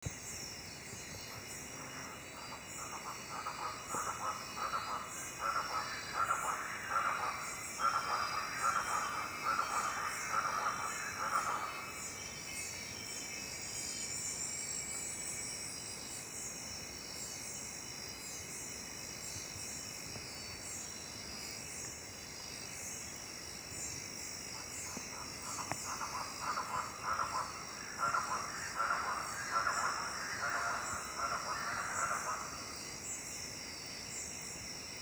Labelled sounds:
Speckled Chachalaca (Ortalis guttata)
- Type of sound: song
- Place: Parque Nacional da Serra do Divisor, State of Acre, Brazil
- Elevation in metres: 340
- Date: 2021-10-04 07:00